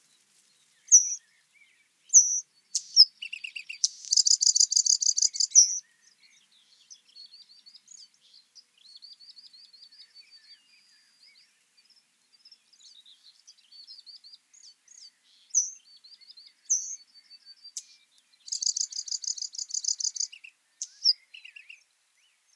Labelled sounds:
Bluethroat (Luscinia svecica)
- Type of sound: song
- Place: Saint-Amand-les-Eaux, Nord, Hauts-de-France, France
- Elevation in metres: 20
- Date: 2016-06-15 21:00